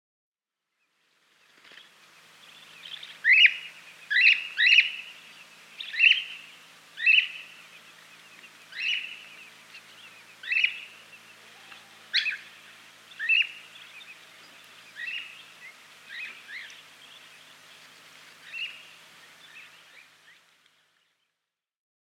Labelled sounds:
Cockatiel (Nymphicus hollandicus)
- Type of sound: call, flight call
- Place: Longreach, Queensland, Australia
- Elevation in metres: 190
- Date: 2013-05-01 07:00